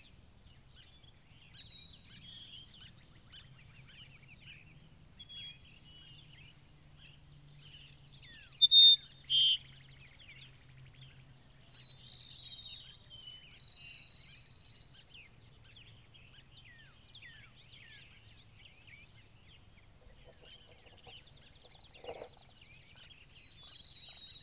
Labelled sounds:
Cassin's Sparrow (Peucaea cassinii)
- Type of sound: song